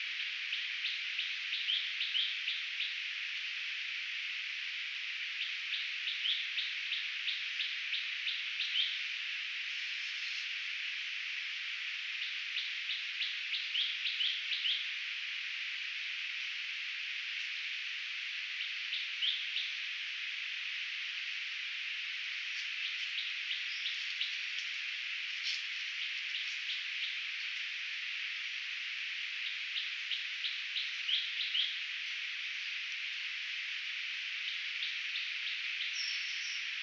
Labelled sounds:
Black-headed Apalis (Apalis melanocephala)
- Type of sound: call
- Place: Funo camp, Chita Forest, southern Udzungwa Scarp, Tanzania
- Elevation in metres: 896
- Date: 2019-07-06 15:01
- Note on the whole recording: Volume increase and high and an aggressive lowpass applied using Audacity